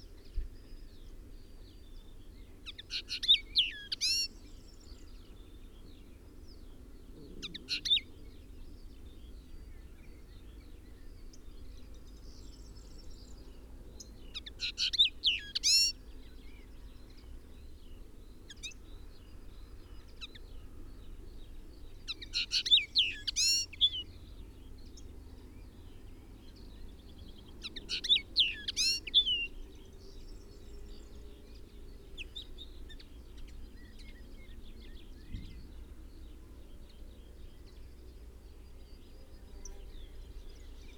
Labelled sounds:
Common Linnet (Linaria cannabina)
- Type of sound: song